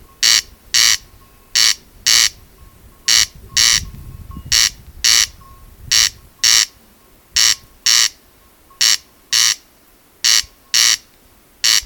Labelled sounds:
Corn Crake (Crex crex)
- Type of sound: song